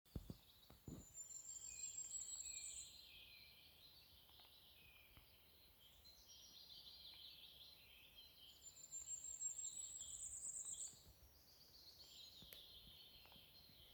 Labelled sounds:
Common Firecrest (Regulus ignicapilla)
- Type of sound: song
- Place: Mellerud Municipality, Västra Götalands län, Sweden
- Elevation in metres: 70
- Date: 2019-05-01 08:30